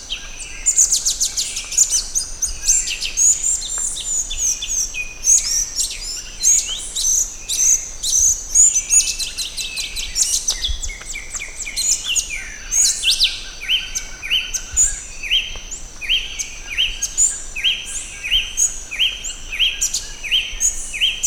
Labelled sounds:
Ochre-breasted Tanager (Chlorothraupis stolzmanni)
- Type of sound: dawnsong